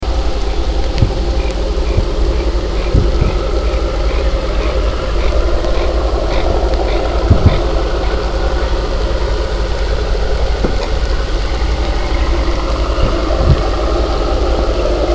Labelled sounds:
Greater Scaup (Aythya marila)
- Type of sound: call
- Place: Wood Buffalo (near Fort McMurray), Division No. 16, Alberta, Canada
- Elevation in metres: 260
- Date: 2013-06-05 22:00